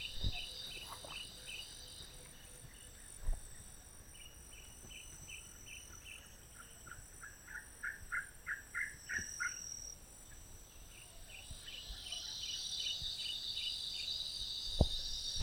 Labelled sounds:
Sharpe's Apalis (Apalis sharpii)
- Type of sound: masl approx song
- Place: Western Area Forest Reserve, Sierra Leone
- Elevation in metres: 100
- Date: 2022-12-02 10:30